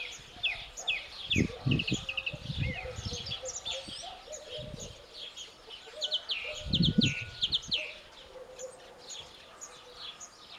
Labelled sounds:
Song Thrush (Turdus philomelos)
- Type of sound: song